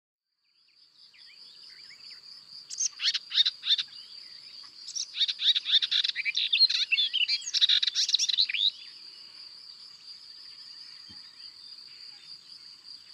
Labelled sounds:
Melodious Warbler (Hippolais polyglotta)
- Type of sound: song
- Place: Villars-les-Dombes, Ain, Rhône-Alpes, France
- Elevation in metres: 280
- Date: 2011-05-21